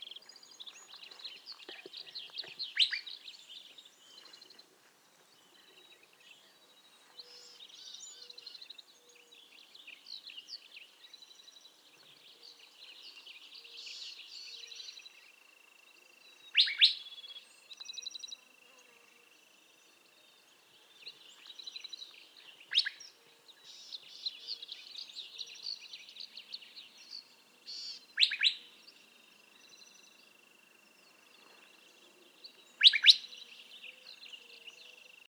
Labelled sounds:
Curve-billed Thrasher (Toxostoma curvirostre)
- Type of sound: call